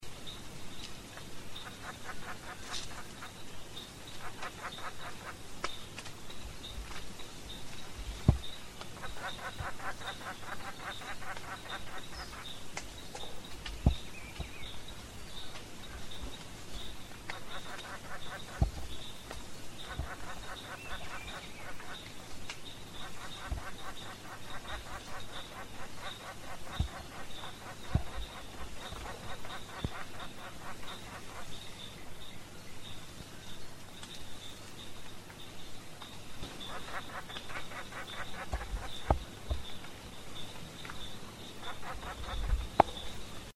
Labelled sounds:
Yellow-billed Cacique (Amblycercus holosericeus)
- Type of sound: call
- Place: ECOAN Lodge, Abra Patricia, San Martin, Peru
- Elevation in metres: 2100
- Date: 2006-05-31 08:00